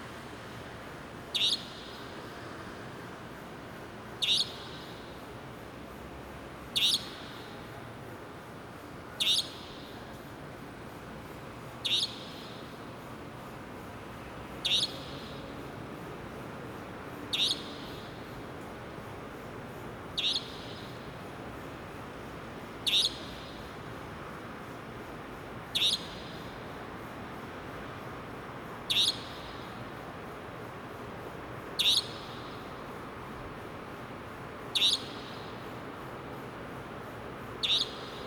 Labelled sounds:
Savanna Nightjar (Caprimulgus affinis)
- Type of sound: song